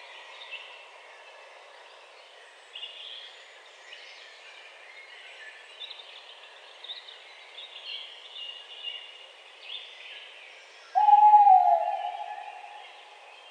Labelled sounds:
Tawny Owl (Strix aluco)
- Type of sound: song